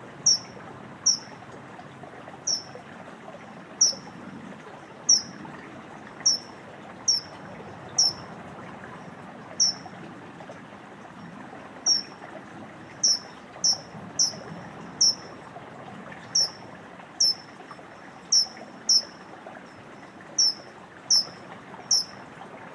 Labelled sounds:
Dunnock (Prunella modularis)
- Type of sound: call